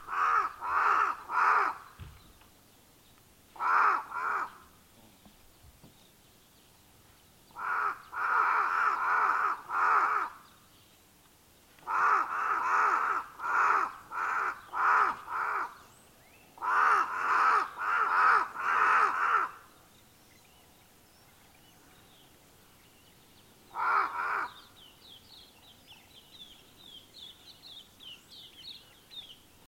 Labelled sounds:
Cape Crow (Corvus capensis)
- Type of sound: call
- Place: Somerset East, Western District, Eastern Cape, South Africa
- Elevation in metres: 550
- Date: 2014-08-31 09:00
- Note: Bird seen sitting on a phone pole and calling